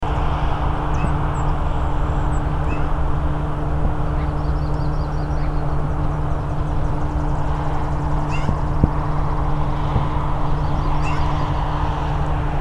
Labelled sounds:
Black-billed Magpie (Pica hudsonia)
- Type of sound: call
- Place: Wood Buffalo (near Fort McMurray), Division No. 16, Alberta, Canada
- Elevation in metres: 260
- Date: 2013-06-07 06:00
- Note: Meow-like call